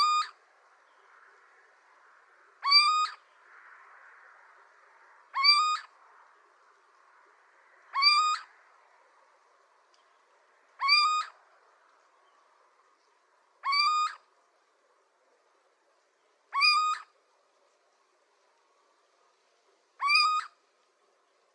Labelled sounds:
Little Owl (Athene noctua)